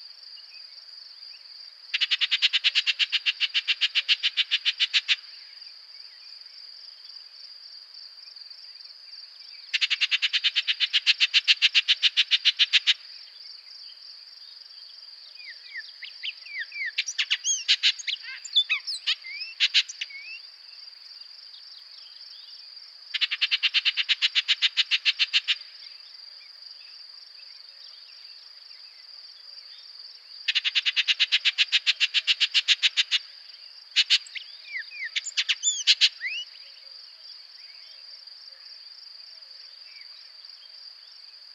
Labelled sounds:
Bullock's Oriole (Icterus bullockii)